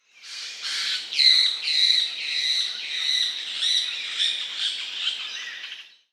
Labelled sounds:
Sacred Kingfisher (Todiramphus sanctus)
- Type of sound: alarm call, call
- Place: Royal National Park, New South Wales, Australia
- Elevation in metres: 100
- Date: 2011-12-22 07:00